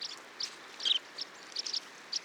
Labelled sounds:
Curlew Sandpiper (Calidris ferruginea)
- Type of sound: call, flight call
- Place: Île-de-Sein, Finistère, Bretagne, France
- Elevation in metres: 0
- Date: 2020-09-07 08:00